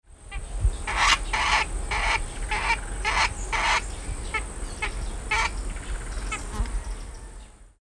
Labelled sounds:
Colombian Crake (Neocrex colombiana)
- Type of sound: distress call
- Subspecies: colombiana
- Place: Esmeraldas: Playa de Oro, village and vicinity, Río Santiago, Ecuador
- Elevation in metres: 60
- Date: 1996-08-29
- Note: Moore et al. 2013: Bird Sounds of Ecuador DVD Mist-netted, handheld immature